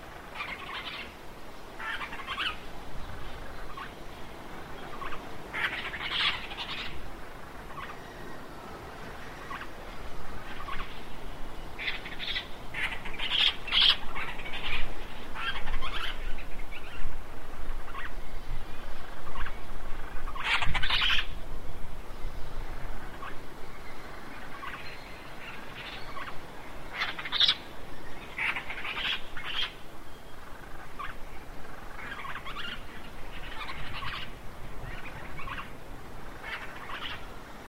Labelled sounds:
Band-rumped Storm Petrel (Hydrobates castro)
- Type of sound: call